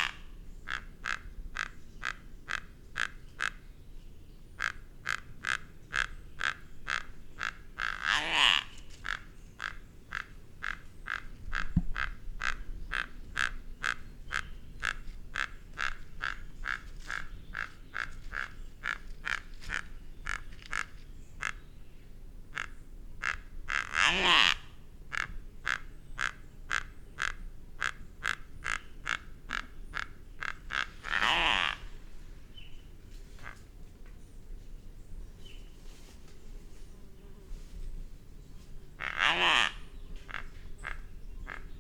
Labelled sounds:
Horned Guan (Oreophasis derbianus)